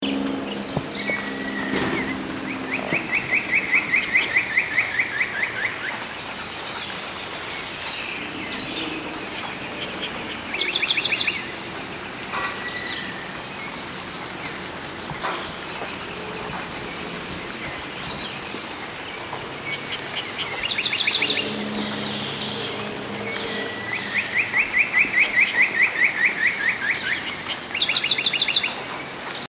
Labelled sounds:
Cocoa Woodcreeper (Xiphorhynchus susurrans)
- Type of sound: call
- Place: La Selva, Sarapiqui, Heredia, Costa Rica
- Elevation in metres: 70
- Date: 2019-07-19 07:00